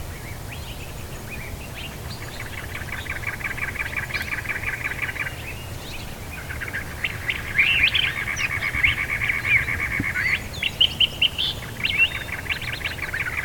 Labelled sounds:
Curve-billed Thrasher (Toxostoma curvirostre)
- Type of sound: song
- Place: Biosphere 2, Pinal County, Arizona, United States
- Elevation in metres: 1200
- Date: 2018-02-16 08:08
- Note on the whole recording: Recorded about 200 meters from the Biosphere 2 casitas. Equipment: Sony PCM-M10 recorder and a Sennheiser ME67 microphone. Edits: trimmed and normalized to -3 dB